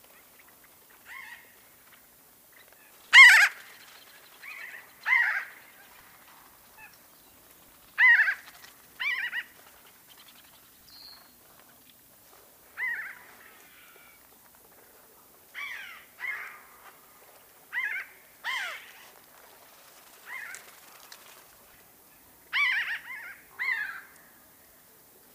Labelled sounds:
Pinyon Jay (Gymnorhinus cyanocephalus)
- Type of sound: call